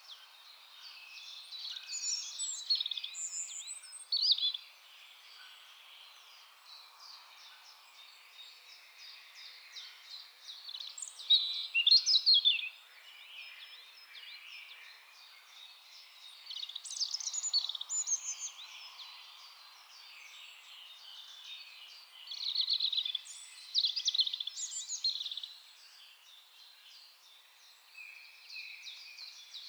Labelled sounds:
European Robin (Erithacus rubecula)
- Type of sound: song